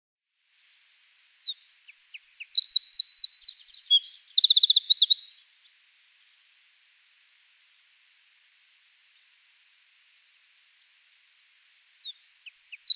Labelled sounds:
Eurasian Wren (Troglodytes troglodytes)
- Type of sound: song
- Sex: male
- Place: Sula, Møre og Romsdal, Norway
- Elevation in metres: 220
- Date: 2014-03-30 08:00